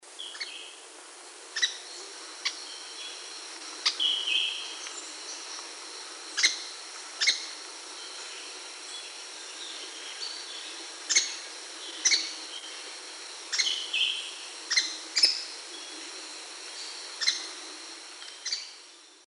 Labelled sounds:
Oustalet's Tyrannulet (Phylloscartes oustaleti)
- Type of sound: call, song
- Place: Brazil Boa Nova, BA - wet forest, Brazil
- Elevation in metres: 825
- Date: 1999-05-12 08:14